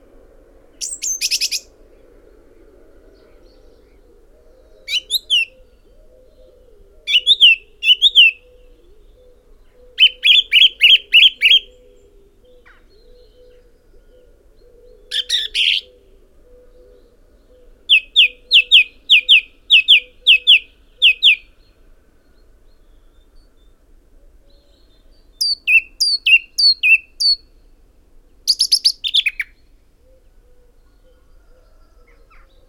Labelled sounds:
Song Thrush (Turdus philomelos)
- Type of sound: song